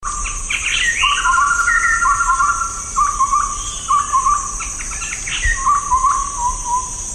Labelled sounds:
Chestnut-rumped Babbler (Stachyris maculata)
- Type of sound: call, song
- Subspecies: maculata
- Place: Panti Bird Sanctuary, Johor, Malaysia
- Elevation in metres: 50
- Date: 2010-07-11